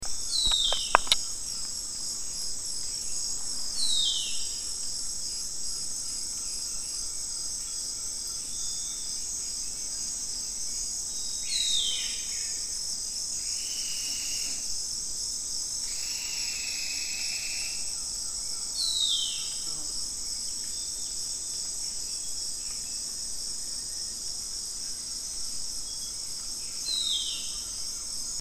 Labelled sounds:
White-browed Hawk (Leucopternis kuhli)
- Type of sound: song
- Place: Careiro da Várzea, Careiro da Várzea, Amazonas, Brazil
- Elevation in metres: 20
- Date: 2014-08-21 08:00